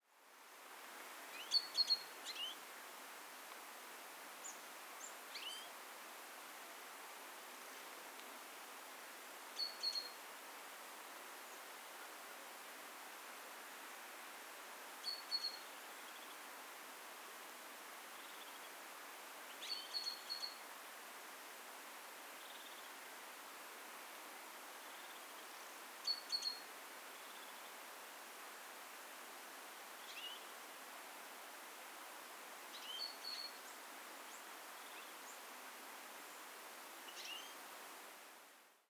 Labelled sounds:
Great Tit (Parus major)
- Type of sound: call
- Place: Gemeinde Thüringen (near Thüringen), Bludenz District, Vorarlberg, Austria
- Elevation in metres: 700
- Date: 2021-12-30 15:30